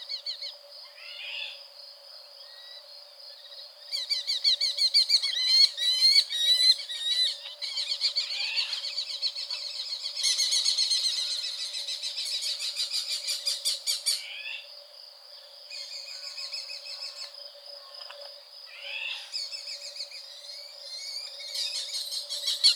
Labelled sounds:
Red-footed Falcon (Falco vespertinus)